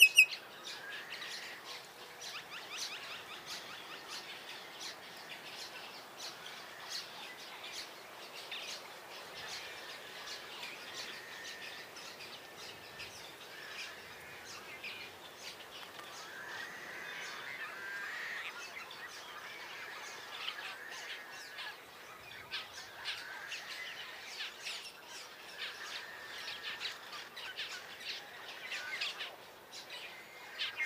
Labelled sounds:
Great-tailed Grackle (Quiscalus mexicanus)